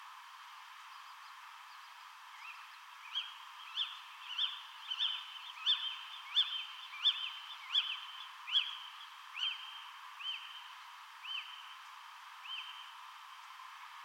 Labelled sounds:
Little Owl (Athene noctua)
- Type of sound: alarm call, call
- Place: Arrondissement de Compiègne (near Candor), Oise, Hauts-de-France, France
- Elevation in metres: 70
- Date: 2022-08-01 03:50
- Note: Nocmig : enregistreur Zoom H5, micros omnidirectionnels (stéréo), high pass filter 1000 Hz Habitat : village, openfields, boisements SNR : 29 dB (ISO/ITU)